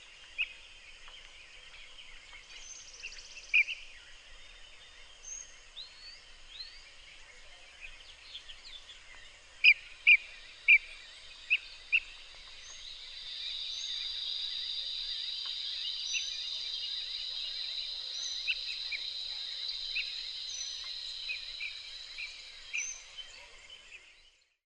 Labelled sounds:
Rosy Bee-eater (Merops malimbicus)
- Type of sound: call